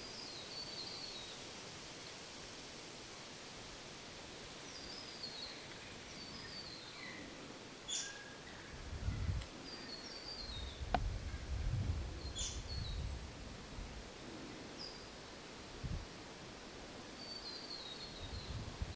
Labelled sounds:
Scarlet Myzomela (Myzomela sanguinolenta)
- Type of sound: song